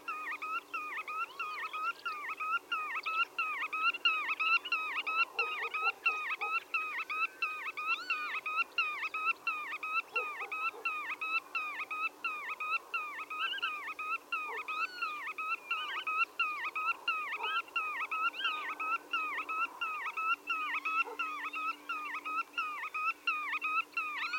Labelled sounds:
Black-tailed Godwit (Limosa limosa)
- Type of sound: song